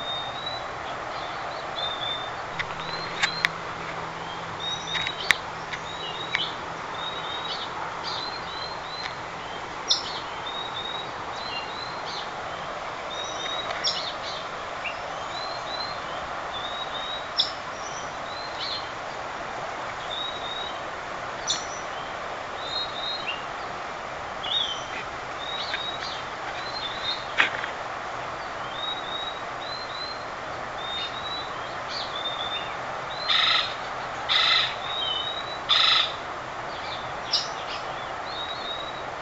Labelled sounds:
Trinidad Euphonia (Euphonia trinitatis)
- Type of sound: song